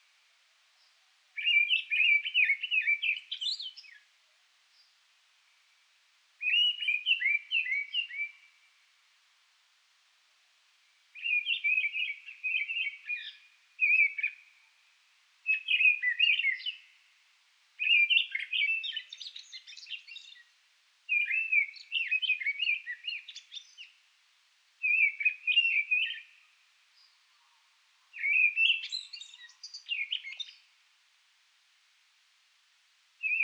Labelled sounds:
Mistle Thrush (Turdus viscivorus)
- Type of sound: song
- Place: Hagenheimer Wald near Hofstetten, Landsberg /Lech, Oberbayern, Bayern, Germany
- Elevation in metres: 700
- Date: 2011-03-13 14:30
- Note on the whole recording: This Mistle Thrush (probably the same as in XC349573) experiments with echo-motives a n d düdüdü-motives. → XC187615 and the following recordings from XC349567 to XC349591